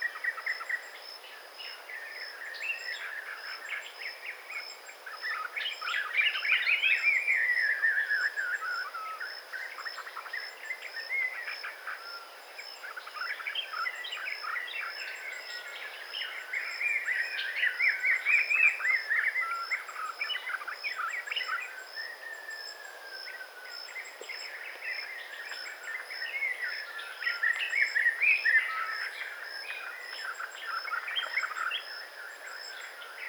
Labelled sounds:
Grey-headed Bristlebill (Bleda canicapillus)
- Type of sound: song